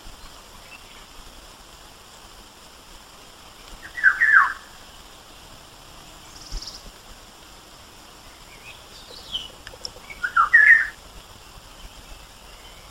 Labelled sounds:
Eurasian Golden Oriole (Oriolus oriolus)
- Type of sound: song